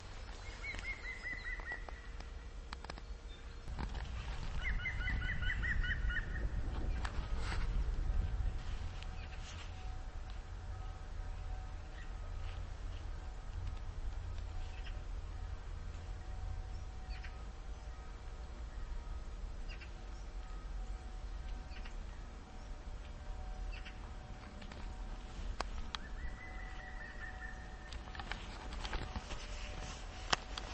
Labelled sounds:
European Green Woodpecker (Picus viridis)
- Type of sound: song
- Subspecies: viridis
- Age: adult
- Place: Gmina Kęty (near Kęty), Powiat oświęcimski, Małopolskie, Poland
- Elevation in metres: 280
- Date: 2022-03-07 12:05
- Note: first vocalisation was made without playback, second one is response to the playback habitat: garden with old trees intervals shortened